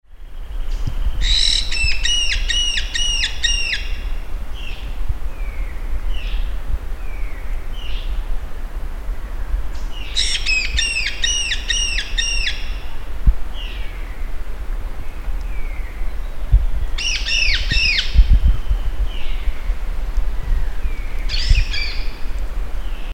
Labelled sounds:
White-bellied Parrot (Pionites leucogaster)
- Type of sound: call
- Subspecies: xanthomerius
- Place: Lucerna, Madre de Dios, Peru
- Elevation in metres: 150
- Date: 2009-07-25 08:35
- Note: 2 bouts perched, then in flight